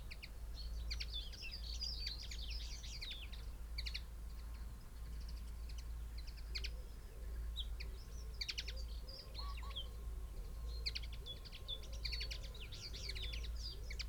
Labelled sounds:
Common Linnet (Linaria cannabina)
- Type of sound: song